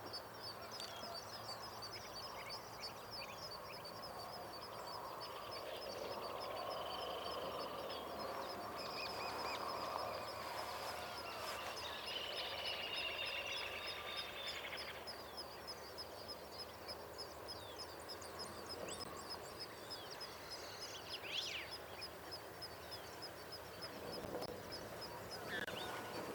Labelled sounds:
Suiriri Flycatcher (Suiriri suiriri)